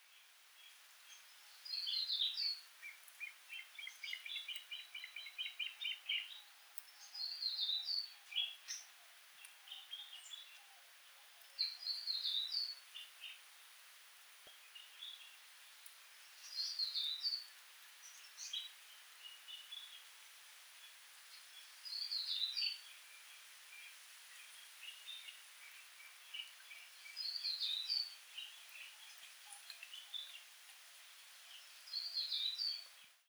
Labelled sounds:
Green Crombec (Sylvietta virens)
- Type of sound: song
- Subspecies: flaviventris
- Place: Forêt de Diembéring, Oussouye, Casamance, Senegal
- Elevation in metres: 20
- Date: 2017-03-07 17:30
- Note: High-pitched calls in background may be Collared Sunbird